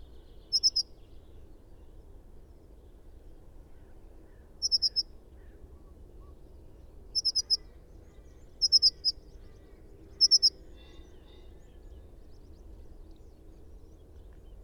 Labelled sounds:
Dunnock (Prunella modularis)
- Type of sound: call